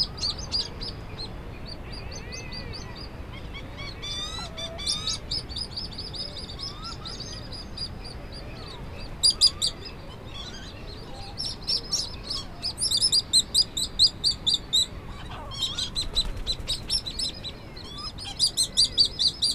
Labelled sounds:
Black-winged Petrel (Pterodroma nigripennis)
- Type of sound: flight call